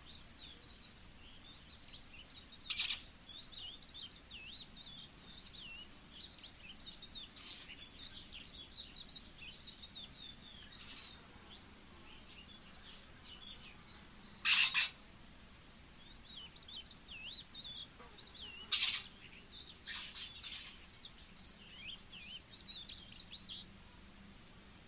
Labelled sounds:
Lesser Kestrel (Falco naumanni)